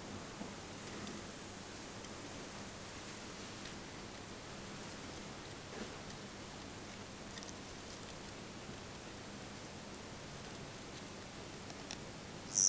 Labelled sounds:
Brunner's Bright Bush-cricket (Poecilimon brunneri)
- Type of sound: calling song